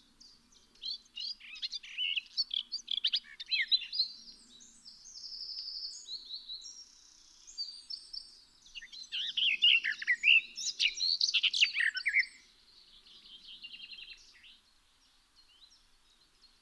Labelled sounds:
Garden Warbler (Sylvia borin)
- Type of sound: song